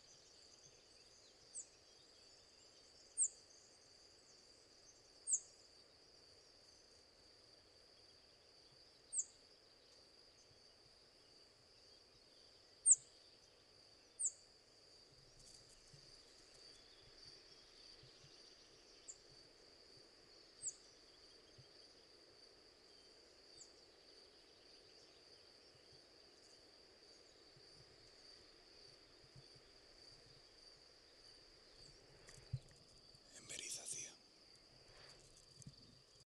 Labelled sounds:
Rock Bunting (Emberiza cia)
- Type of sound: call